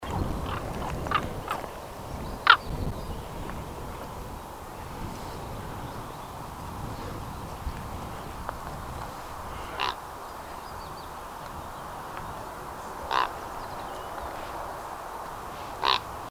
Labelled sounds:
Northern Raven (Corvus corax)
- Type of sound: call, flight call
- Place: Pentland Hills, Edinburgh, Scotland, United Kingdom
- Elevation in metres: 220
- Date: 2013-05-10 10:30
- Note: A pair in flight over the hills above us